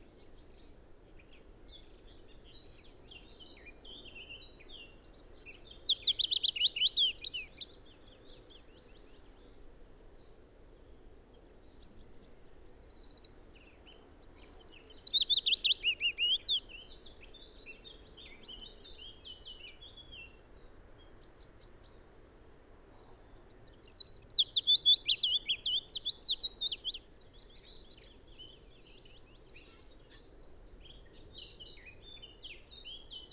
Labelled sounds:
Willow Warbler (Phylloscopus trochilus)
- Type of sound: song